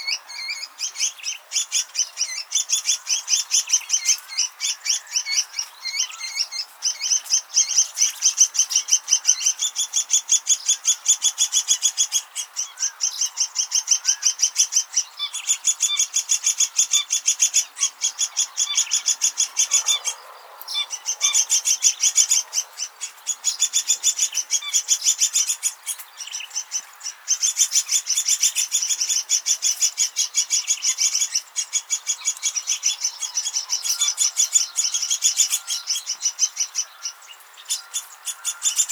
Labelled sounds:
Chestnut Munia (Lonchura atricapilla)
- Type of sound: call